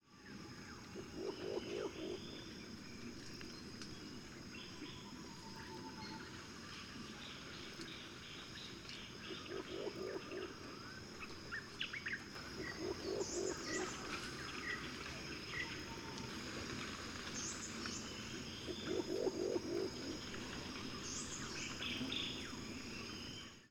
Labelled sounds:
Green Imperial Pigeon (Ducula aenea)
- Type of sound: song
- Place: Kinabatangan River, upstream from Sukau, Sabah, Malaysia
- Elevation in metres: 20
- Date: 2019-07-05 09:00